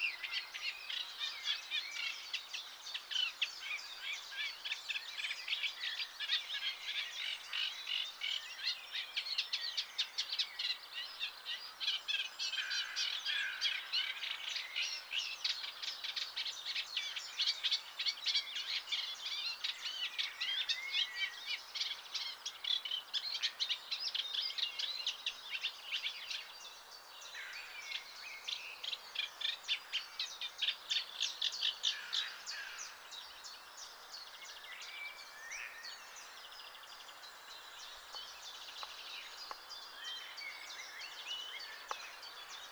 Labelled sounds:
Eurasian Reed Warbler (Acrocephalus scirpaceus)
- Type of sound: song